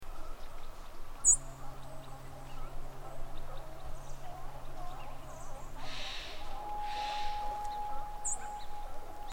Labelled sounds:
Golden-crowned Sparrow (Zonotrichia atricapilla)
- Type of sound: flight call
- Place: Rocky Point Bird Observatory, Metchosin, Vancouver Island, BC, Canada
- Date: 2012-09-20 10:12